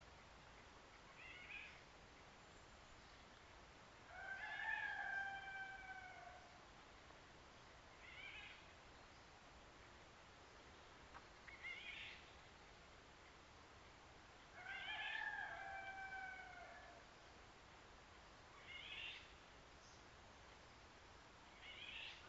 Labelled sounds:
Eurasian Golden Oriole (Oriolus oriolus)
- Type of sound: alarm call
- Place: Morgaushskiy rayon, Chuvashia, Russian Federation
- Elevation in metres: 140
- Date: 2013-07-22 10:30